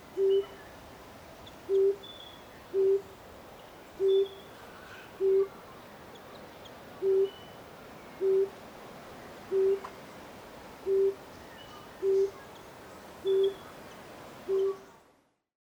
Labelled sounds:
Brush Bronzewing (Phaps elegans)
- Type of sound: song